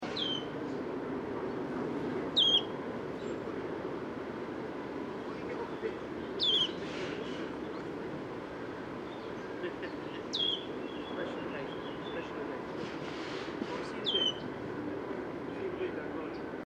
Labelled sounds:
Wood Warbler (Phylloscopus sibilatrix)
- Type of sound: call
- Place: London Borough of Waltham Forest (near London), Greater London, England, United Kingdom
- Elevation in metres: 10
- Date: 2016-04-27 12:30